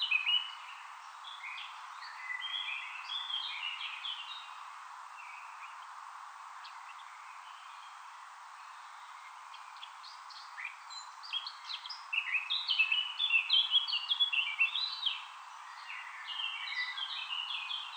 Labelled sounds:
Eurasian Blackcap (Sylvia atricapilla)
- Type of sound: song